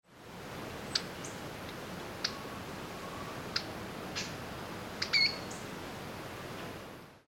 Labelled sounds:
Azara's Spinetail (Synallaxis azarae)
- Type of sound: call, song
- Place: Jujuy: PN Calilegua, Argentina
- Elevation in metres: 1500
- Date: 2000-02-01 14:05
- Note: Tape ref. (A 373-380)